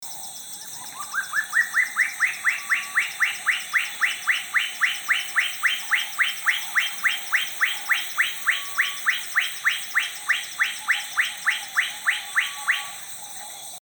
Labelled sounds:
Stone Partridge (Ptilopachus petrosus)
- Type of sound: call
- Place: Niokolo Koba National Park, Senegal
- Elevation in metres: 30
- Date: 2017-11-17 18:00
- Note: Can anyone confirm if this is a Spotted Thick-knee?